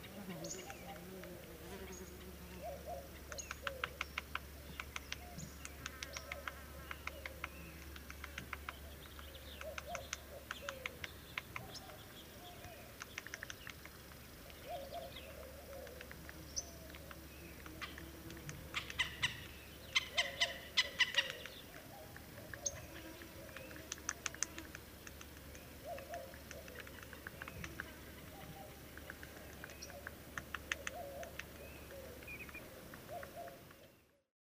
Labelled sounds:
Golden-fronted Woodpecker (Melanerpes aurifrons)
- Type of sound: call